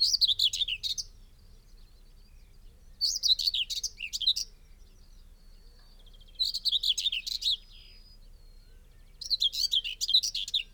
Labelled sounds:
Common Whitethroat (Curruca communis)
- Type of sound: song